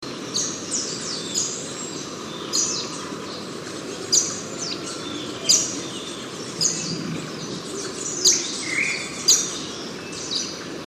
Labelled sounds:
Short-tailed Starling (Aplonis minor)
- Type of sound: call
- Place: Bali Botanical Gardens, Candikuning, Bali, Indonesia
- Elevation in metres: 1300
- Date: 2009-08-04
- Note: Birds perched high in a dead tree overlooking dense secondary forest. Recording equipment: Telinga Pro 7 Stereo Dat mic, Tascam HD P2